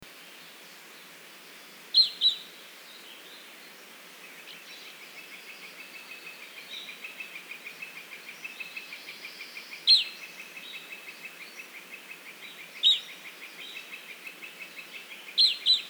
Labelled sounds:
Evening Grosbeak (Hesperiphona vespertina)
- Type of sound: call
- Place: Davenport Campground, Custer County, Colorado, United States
- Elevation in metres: 2600
- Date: 2017-06-03 07:15